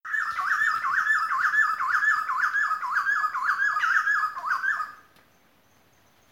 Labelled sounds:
Dark-backed Wood Quail (Odontophorus melanonotus)
- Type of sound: song
- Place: Reserva Natural río Ñambí, Vereda el Barro, Altaquer, Barbacoas, Nariño., Colombia
- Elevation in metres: 1400
- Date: 2018-10-16 09:30